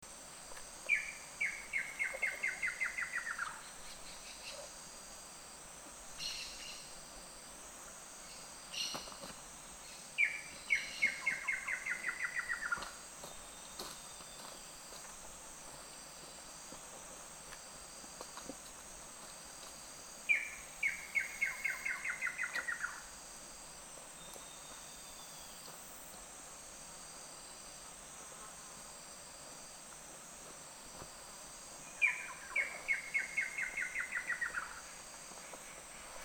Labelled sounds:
White-lined Antbird (Myrmoborus lophotes)
- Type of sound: song
- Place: Purus River, Boca do Acre, State of Amazonas, Brazil
- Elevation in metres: 150
- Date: 2016-05-22 16:30
- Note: FCF01722 - Fonoteca Casa da Floresta